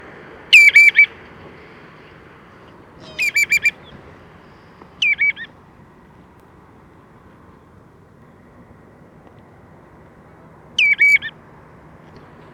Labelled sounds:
Common Redshank (Tringa totanus)
- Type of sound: call, multisyllabic call
- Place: Hyères, Var, Provence-Alpes-Côte d'Azur, France
- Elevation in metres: 0
- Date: 2017-09-10 07:30